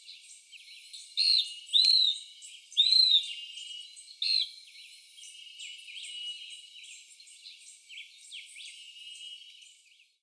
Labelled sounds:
Stolid Flycatcher (Myiarchus stolidus)
- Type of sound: call
- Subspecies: dominicensis
- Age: adult
- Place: Reserva Científica Ebano Verde, Dominican Republic
- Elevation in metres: 1200
- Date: 0202-07-01 08:30